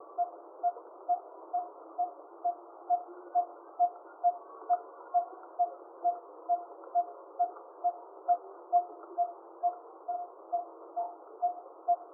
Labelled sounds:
Coppersmith Barbet (Psilopogon haemacephalus)
- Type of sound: song
- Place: Tambon Mueang Kao, Amphoe Mueang Sukhothai, Chang Wat Sukhothai, Thailand
- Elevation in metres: 60
- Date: 2017-01-27 09:00